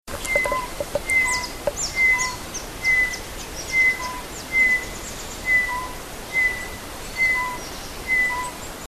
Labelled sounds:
Tropical Boubou (Laniarius major)
- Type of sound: duet, song
- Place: Elsamere, Naivasha, Kenya
- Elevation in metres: 1927
- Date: 2011-06-26 14:10